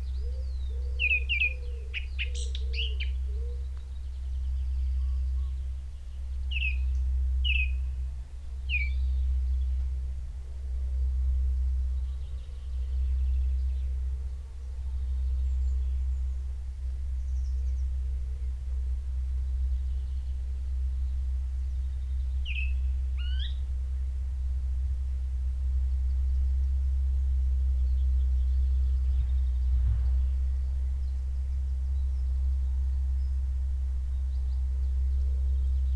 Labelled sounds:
Eurasian Blackcap (Sylvia atricapilla)
- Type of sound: song